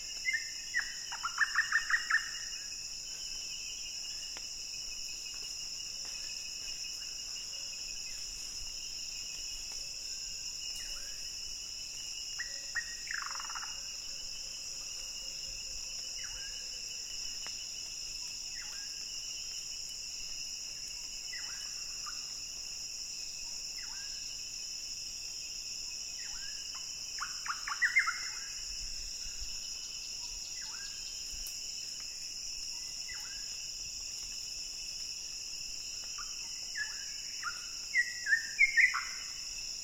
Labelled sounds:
Western Nicator (Nicator chloris)
- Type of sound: song